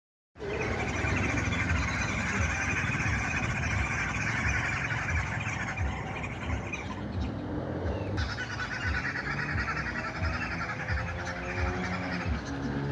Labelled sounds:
Green Wood Hoopoe (Phoeniculus purpureus)
- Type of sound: duet
- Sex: female, male
- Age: adult
- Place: kikatiti, Meru, Arusha Region, Tanzania
- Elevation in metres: 1100
- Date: 2020-12-11 09:30
- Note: feeding from tree to tree